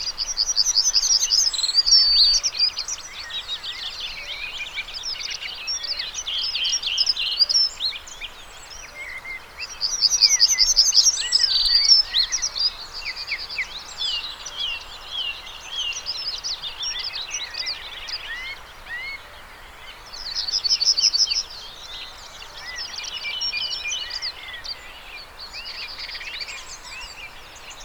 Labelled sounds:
Yellowhammer (Emberiza citrinella)
- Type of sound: song